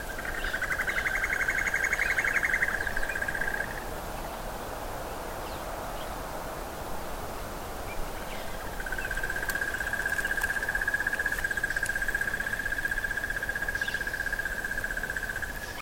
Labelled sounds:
Crested Barbet (Trachyphonus vaillantii)
- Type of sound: call
- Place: Cradock, Stormberg District, Eastern Cape, South Africa
- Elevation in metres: 1000
- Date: 2017-12-15 09:00